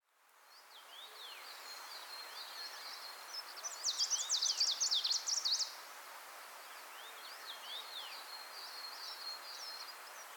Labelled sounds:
Greenish Warbler (Phylloscopus trochiloides)
- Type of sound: song
- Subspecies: viridanus
- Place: Balshoye Almatinskyi Ozera and further down to Almaty, Kazakhstan
- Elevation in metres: 2600
- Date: 2023-06-13 08:00